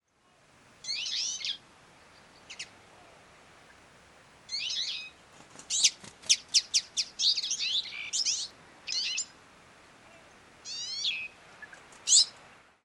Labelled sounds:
Twite (Linaria flavirostris)
- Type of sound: call, flight call, subsong
- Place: Lyngøy, Øygarden, Vestland, Norway
- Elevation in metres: 10
- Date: 2023-05-30 18:09